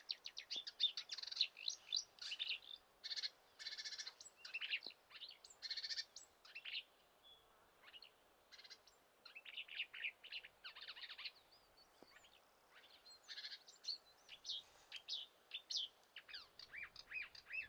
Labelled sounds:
Marsh Warbler (Acrocephalus palustris)
- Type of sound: song